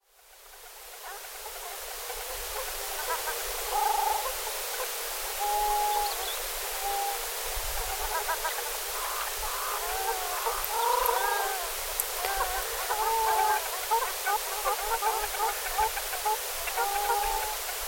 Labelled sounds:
Ruddy Shelduck (Tadorna ferruginea)
- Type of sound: call
- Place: Lac Dayet Srij, Merzouga, Morocco
- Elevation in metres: 700
- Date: 2013-03-18 9:50